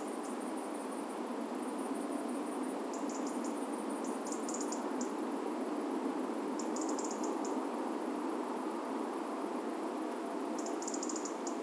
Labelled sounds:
European Robin (Erithacus rubecula)
- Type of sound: call